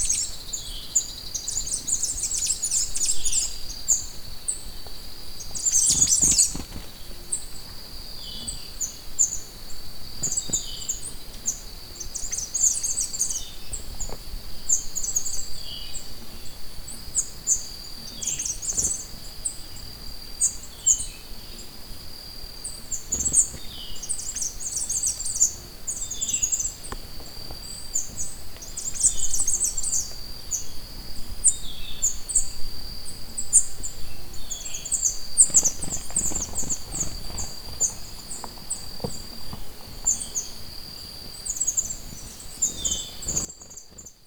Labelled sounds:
Blue-capped Tanager (Sporathraupis cyanocephala)
- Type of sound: song